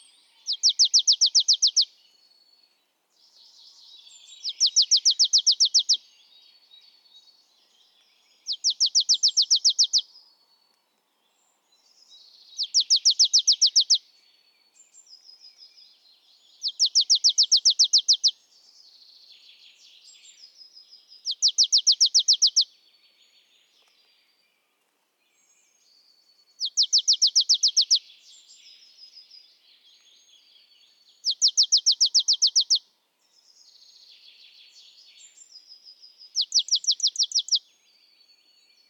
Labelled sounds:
Marsh Tit (Poecile palustris)
- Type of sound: song
- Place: Vasstjärnen, Holmsjöarna, Borlänge, Sweden
- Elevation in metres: 110
- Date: 2020-05-09 04:13
- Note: High up in a spruce tree